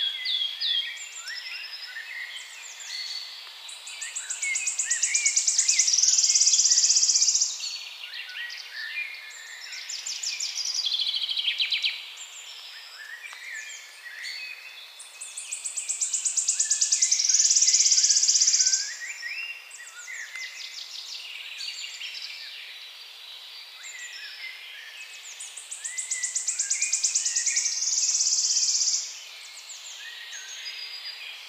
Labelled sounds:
Wood Warbler (Phylloscopus sibilatrix)
- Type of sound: song